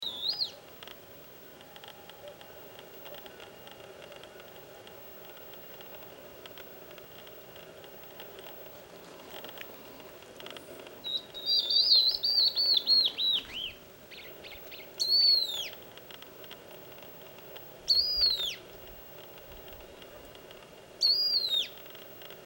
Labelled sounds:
Stripe-backed Antbird (Myrmorchilus strigilatus)
- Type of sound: call, song
- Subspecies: strigilatus
- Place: Inhambupe, Bahia, Brazil
- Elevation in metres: 200
- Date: 2014-03-23 08:00